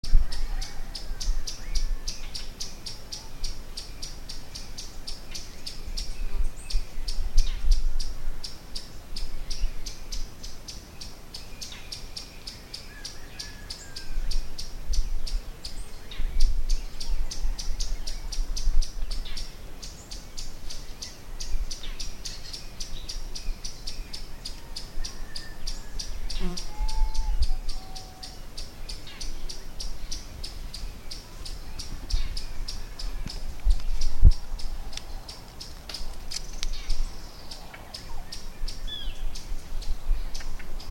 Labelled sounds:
Ovenbird (Seiurus aurocapilla)
- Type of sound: call
- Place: Finca Cashapa (Sector Las Urupas), Rio Amarillo, Santa Rita, Copan, Honduras
- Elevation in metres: 800
- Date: 2015-10-11 07:30